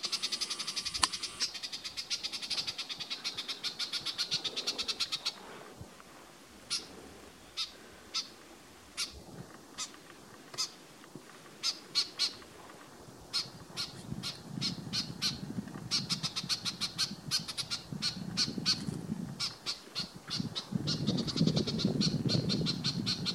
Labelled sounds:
Yemen Warbler (Curruca buryi)
- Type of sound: alarm call